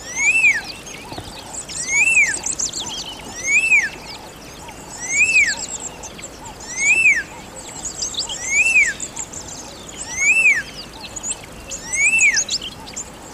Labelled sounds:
Friedmann's Lark (Mirafra pulpa)
- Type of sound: song